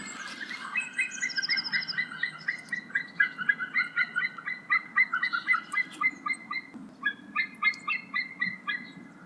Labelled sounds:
White-tailed Eagle (Haliaeetus albicilla)
- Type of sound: flight call
- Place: Gmina Kamień Pomorski (near Chrząszczewko), kamieński, Województwo zachodniopomorskie, Poland
- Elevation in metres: 0
- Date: 2018-03-08 15:13